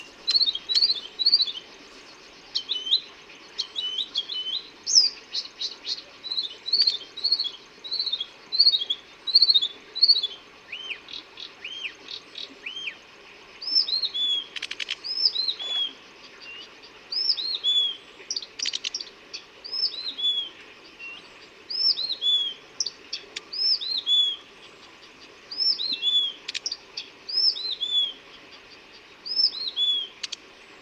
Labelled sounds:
Blyth's Reed Warbler (Acrocephalus dumetorum)
- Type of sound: alarm call, call
- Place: Tähtvere Parish, Tartu maakond, Estonia
- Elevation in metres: 30
- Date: 2020-07-04 22:00